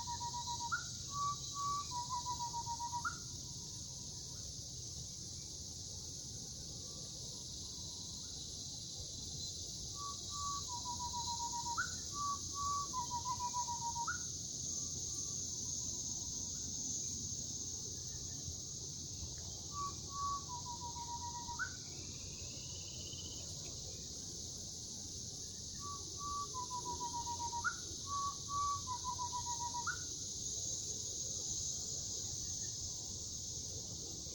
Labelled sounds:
Rufous-and-white Wren (Thryophilus rufalbus)
- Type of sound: song